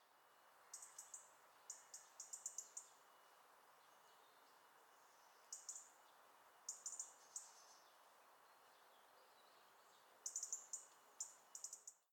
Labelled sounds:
European Robin (Erithacus rubecula)
- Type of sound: call
- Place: Puotila, Helsinki, Uusimaa, Finland
- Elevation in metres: 0
- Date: 2019-10-10 09:15